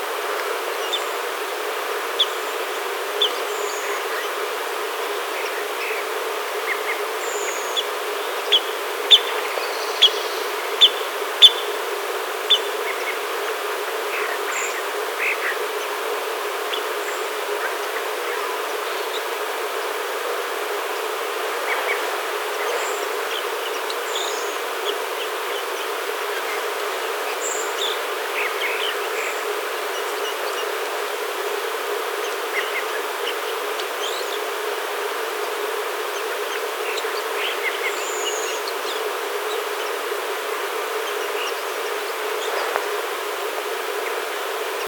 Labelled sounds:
Parrot Crossbill (Loxia pytyopsittacus)
- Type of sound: call, flight call, song
- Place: Schouwen-Duiveland (near Burgh-Haamstede), Schouwen-Duiveland, Zeeland, Netherlands
- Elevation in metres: 15
- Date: 2018-01-06 12:00